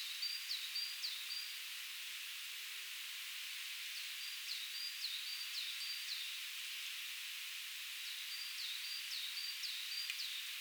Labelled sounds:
Coal Tit (Periparus ater)
- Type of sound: song